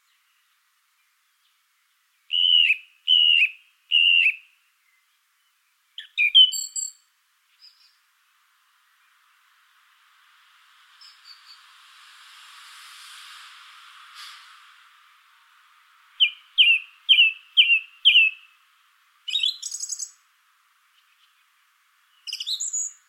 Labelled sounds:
Song Thrush (Turdus philomelos)
- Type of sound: song